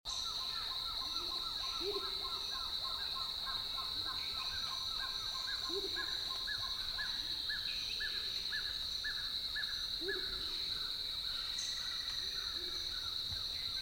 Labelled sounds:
Amazonian Motmot (Momotus momota)